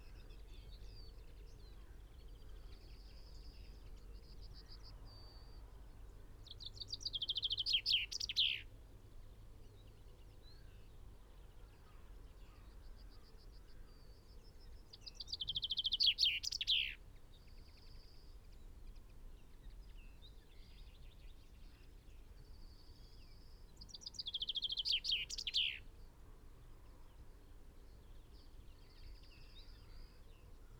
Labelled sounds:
Common Chaffinch (Fringilla coelebs)
- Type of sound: song